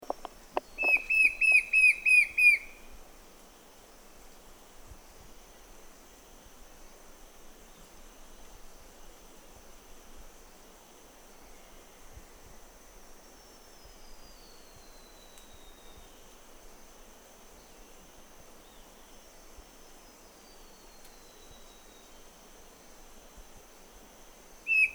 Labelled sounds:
White-shouldered Fire-eye (Pyriglena leucoptera)
- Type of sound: song
- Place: Monte Alegre, Telêmaco Borba, Paraná, Brazil
- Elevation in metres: 850
- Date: 2013-02-21 06:30